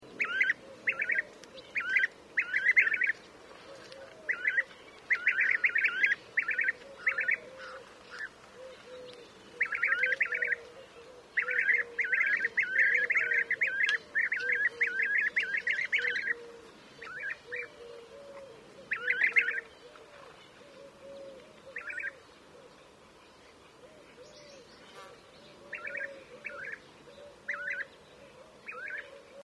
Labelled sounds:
European Bee-eater (Merops apiaster)
- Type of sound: call
- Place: Estany d'Ivars-Vilasana, El Pla d'Urgell, Catalunya, Spain
- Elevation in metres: 240
- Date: 2018-07-27 09:30
- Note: Group of juveniles and adults. They are perched on a dead tree